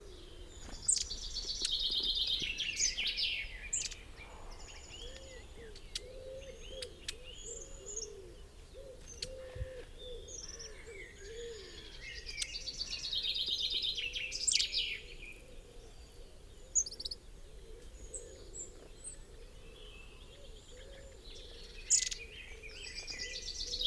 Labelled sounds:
Long-tailed Tit (Aegithalos caudatus)
- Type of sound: call
- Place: Ryedale District (near West Lutton), North Yorkshire, England, United Kingdom
- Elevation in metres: 100
- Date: 2016-06-25 07:10